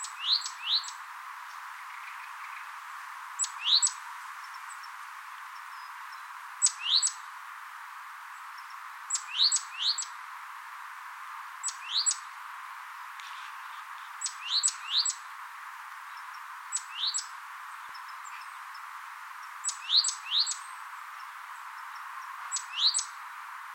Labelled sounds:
Great Tit (Parus major)
- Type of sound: call